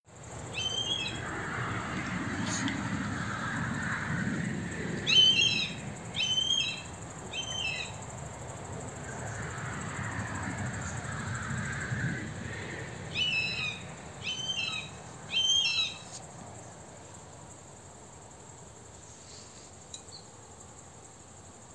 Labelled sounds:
Black Kite (Milvus migrans)
- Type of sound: flight call
- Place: Cuenca Alta del Manzanares (near Manzanares el Real), Madrid, Comunidad de Madrid, Spain
- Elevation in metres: 900
- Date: 2020-07-23 11:32
- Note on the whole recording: Sonido simple, sin la segunda parte habitual reverberante. Grabado en bosque de ribera